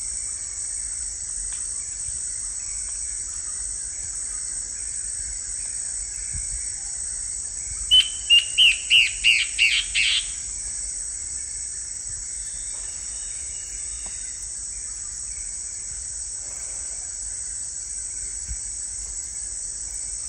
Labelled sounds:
Peruvian Warbling Antbird (Hypocnemis peruviana)
- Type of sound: song